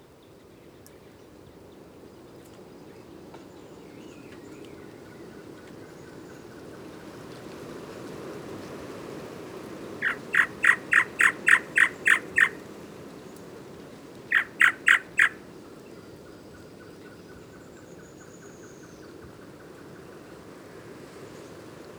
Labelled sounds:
Great Antshrike (Taraba major)
- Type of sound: call